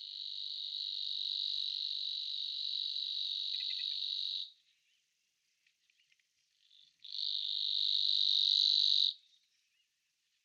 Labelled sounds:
Savi's Warbler (Locustella luscinioides)
- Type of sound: song